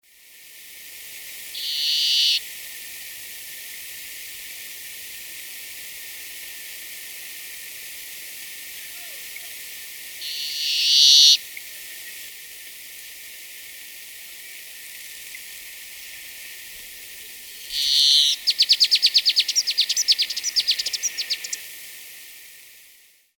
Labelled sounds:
Plumbeous Sierra Finch (Geospizopsis unicolor)
- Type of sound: song
- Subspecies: geospizopsis
- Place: Cotopaxi: Hacienda Yanahurco, Ecuador
- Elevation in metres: 3600
- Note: Moore et al. 2013: Bird Sounds of Ecuador DVD From perch and in flight